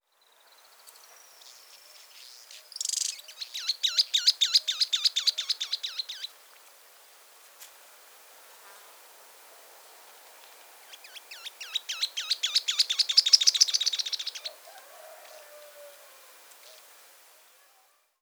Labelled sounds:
Dusky-tailed Canastero (Pseudasthenes humicola)
- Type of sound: call, song
- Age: adult
- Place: Cerro La Campana - Santa Cecilia, Chile
- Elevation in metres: 360
- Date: 2024-01-21 19:30
- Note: ZOOM0001_Tr1 - Canastero Chileno 8.wav